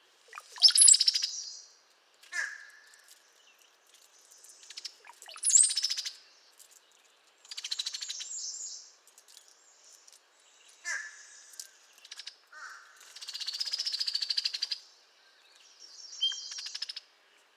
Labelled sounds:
Brown-headed Cowbird (Molothrus ater)